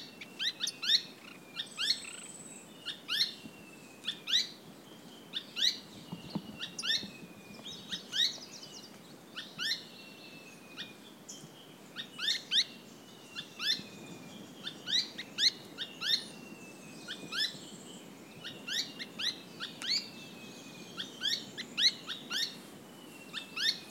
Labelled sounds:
Azara's Spinetail (Synallaxis azarae)
- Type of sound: song